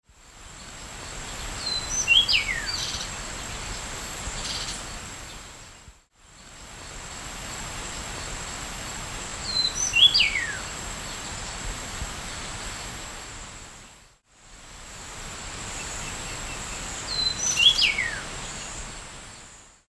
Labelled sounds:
White-breasted Wood Wren (Henicorhina leucosticta)
- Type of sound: song
- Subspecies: inornata
- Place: Esmeraldas: Cooperativa Nueva Aurora, Río Guaduero, Ecuador
- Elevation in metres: 350
- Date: 2001-04-22